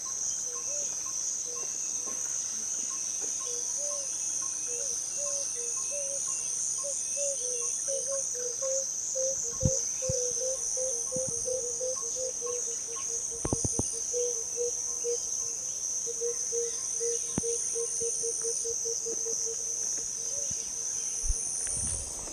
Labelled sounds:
Senegal Coucal (Centropus senegalensis)
- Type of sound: song
- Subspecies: senegalensis
- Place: Atewa Farmbush, Sagyimase, Ghana
- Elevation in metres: 500
- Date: 2021-10-29 07:30